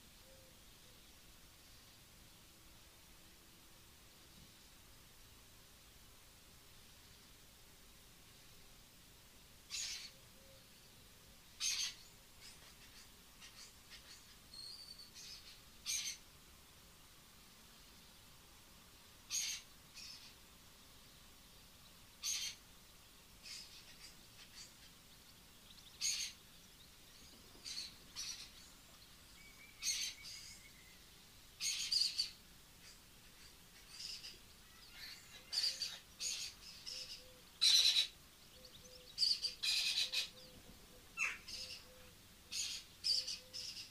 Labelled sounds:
Lesser Kestrel (Falco naumanni)